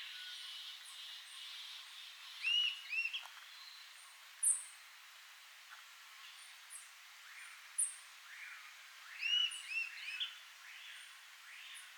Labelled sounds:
Yungas Tyrannulet (Phyllomyias weedeni)